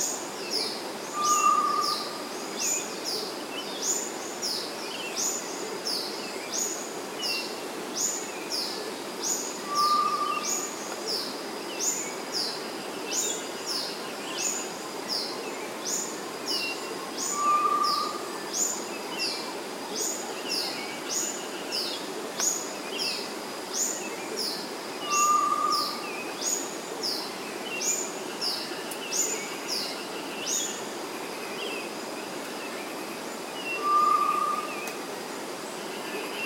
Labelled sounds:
Grey Tinamou (Tinamus tao)
- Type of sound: song